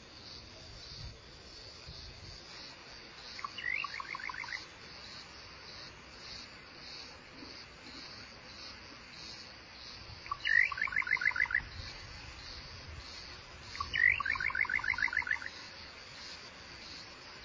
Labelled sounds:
Little Nightjar (Setopagis parvula)